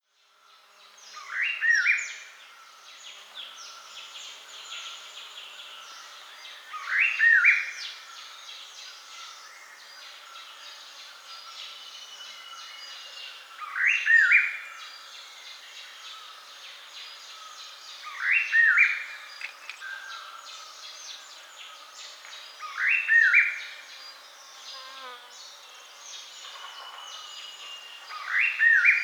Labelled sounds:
Silver-eared Laughingthrush (Trochalopteron melanostigma)
- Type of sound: song
- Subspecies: melanostigma
- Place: KM34.5 Ridge Fork, Doi Inthanon National Park, Thailand
- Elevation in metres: 1600
- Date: 2021-03-27 06:09